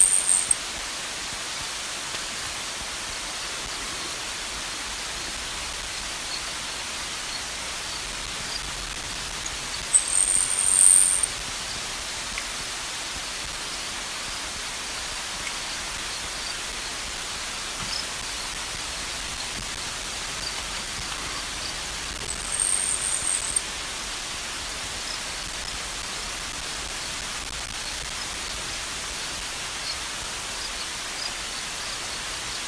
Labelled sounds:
Grasshopper Sparrow (Ammodramus savannarum)
- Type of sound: song